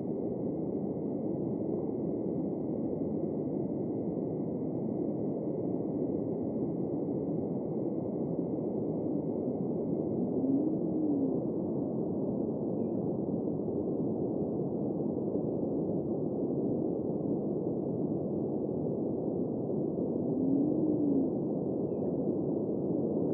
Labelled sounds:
Pacific Imperial Pigeon (Ducula pacifica)
- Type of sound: call